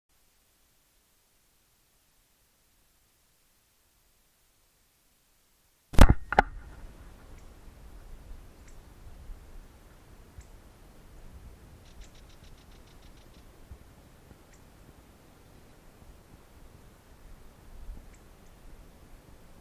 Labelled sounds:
Hawfinch (Coccothraustes coccothraustes)
- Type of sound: call
- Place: ruta del agua, guillena, sevilla, andalucía, Spain
- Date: 2015-03-03
- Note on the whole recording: Mediterranean forest with quercus Spp., Olea Europaea and another species. Bosque mediterráneo de pinos, encinas y acebuches con matorral de jara y otras especies